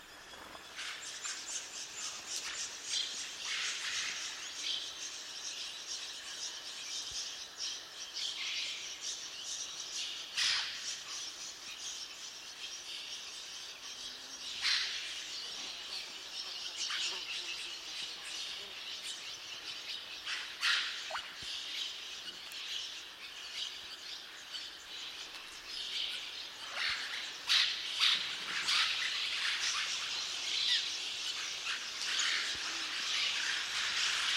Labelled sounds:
American Cliff Swallow (Petrochelidon pyrrhonota)
- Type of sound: call, song
- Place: Keys No. 303 (near Hyas), Division No. 9, Saskatchewan, Canada
- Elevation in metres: 480
- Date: 2016-06-30 10:15